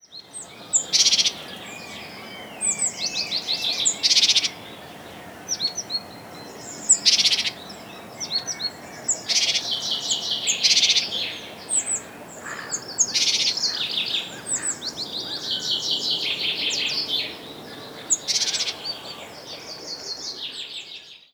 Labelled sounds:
Great Tit (Parus major)
- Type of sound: call
- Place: Kallvik, Helsinki, Uusimaa, Finland
- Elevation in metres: 0
- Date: 2021-04-21 07:52